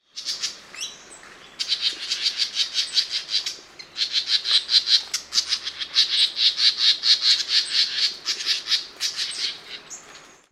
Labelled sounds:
Yellow-throated Scrubwren (Neosericornis citreogularis)
- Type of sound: call
- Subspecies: citreogularis
- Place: Royal National Park, New South Wales, Australia
- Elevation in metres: 30
- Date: 2014-10-02 07:30
- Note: Scolding calls